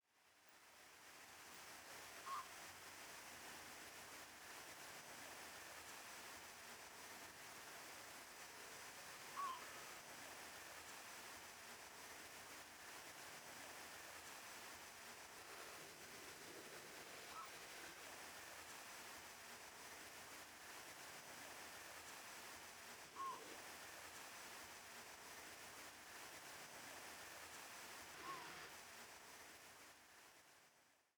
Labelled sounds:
Eurasian Bittern (Botaurus stellaris)
- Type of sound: nocturnal flight call
- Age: adult
- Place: Baix Ebre (near L'Ametlla de Mar), Tarragona, Catalunya, Spain
- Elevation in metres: 20
- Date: 2023-03-20 20:00